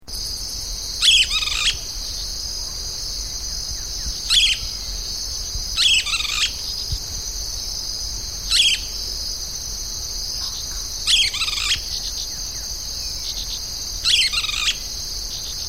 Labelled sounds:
Boat-billed Flycatcher (Megarynchus pitangua)
- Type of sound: song
- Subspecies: pitangua
- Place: Estancia Las Madres, Santa Cruz, Bolivia
- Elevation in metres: 500
- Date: 1994-03-09 18:30
- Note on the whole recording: Near the house